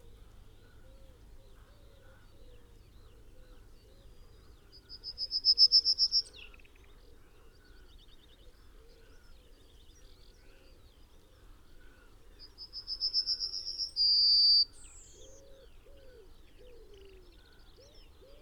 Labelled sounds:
Yellowhammer (Emberiza citrinella)
- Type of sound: song